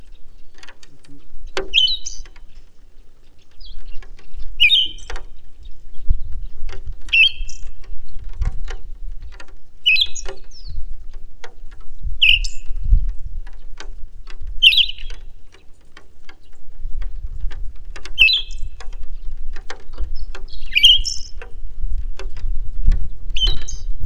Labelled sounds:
Siberian Thrush (Geokichla sibirica)
- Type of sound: song
- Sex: male
- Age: juvenile
- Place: Dalanjargalan, Dornogovi, Mongolia
- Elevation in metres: 1200
- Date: 2023-05-24 11:13